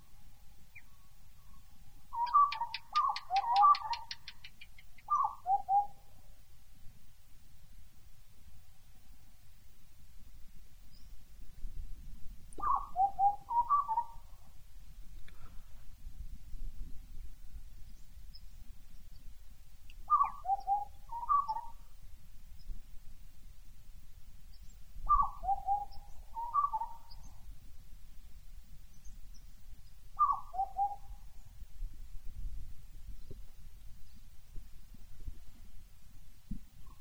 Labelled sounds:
Large Scimitar Babbler (Erythrogenys hypoleucos)
- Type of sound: song